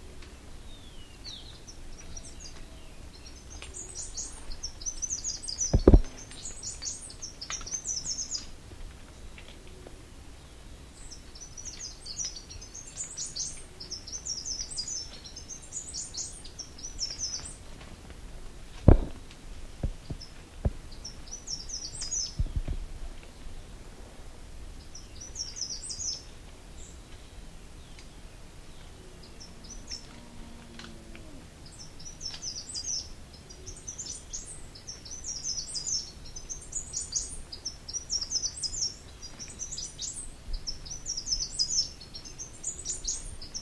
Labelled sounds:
Grey-throated Warbler (Myiothlypis cinereicollis)
- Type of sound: song